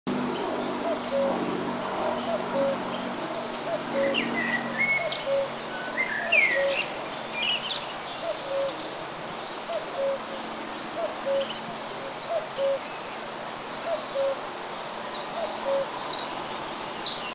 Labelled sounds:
Common Cuckoo (Cuculus canorus)
- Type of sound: call
- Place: Viersel, Antwerp, Flanders, Belgium
- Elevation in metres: 10
- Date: 2010-05-15 08:00